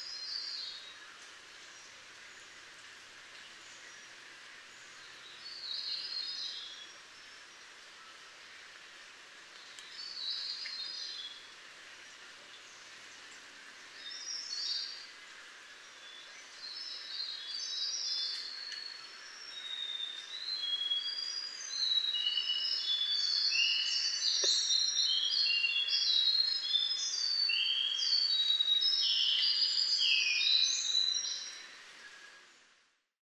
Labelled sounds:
White-browed Shortwing (Brachypteryx montana)
- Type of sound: song